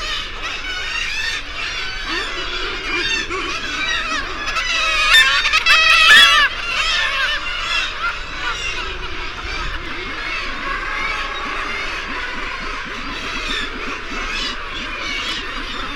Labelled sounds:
Black-legged Kittiwake (Rissa tridactyla)